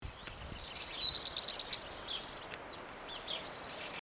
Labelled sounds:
Black Redstart (Phoenicurus ochruros)
- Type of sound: song
- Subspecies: gibraltariensis
- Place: Toky, Pidvolochys'kyi district, Ternopil's'ka oblast, Ukraine
- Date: 2017-05-09 15:47